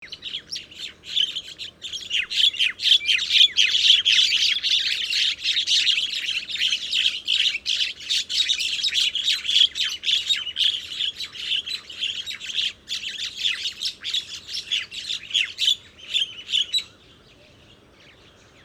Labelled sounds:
Common Myna (Acridotheres tristis)
- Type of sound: call
- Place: Odxel, Goa, India
- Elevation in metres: 20
- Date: 2010-12-01 10:00